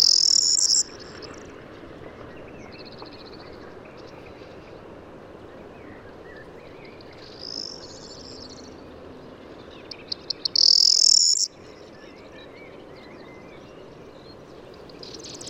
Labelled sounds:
Corn Bunting (Emberiza calandra)
- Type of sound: song